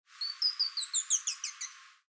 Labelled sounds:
Glittering-throated Emerald (Chionomesa fimbriata)
- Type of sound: song
- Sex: male
- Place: La Pedregoza, Puerto Carreño, Vichada, Colombia
- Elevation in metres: 60
- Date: 2013-01-04 07:40